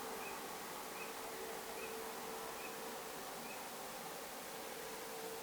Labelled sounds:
Eurasian Teal (Anas crecca)
- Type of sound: nocturnal flight call
- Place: La Chaumusse, Jura, Bourgogne-Franche-Comté, France
- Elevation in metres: 800
- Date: 2021-04-25 01:00